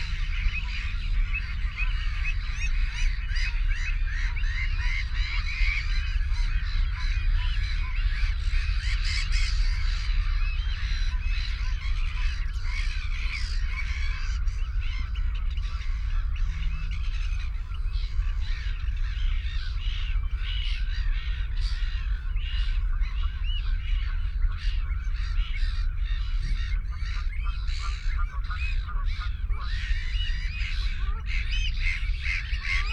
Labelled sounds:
Black-headed Gull (Chroicocephalus ridibundus)
- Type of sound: call